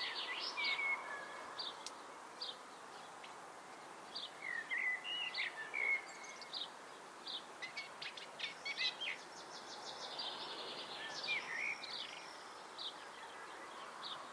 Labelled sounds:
Eurasian Reed Warbler (Acrocephalus scirpaceus)
- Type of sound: song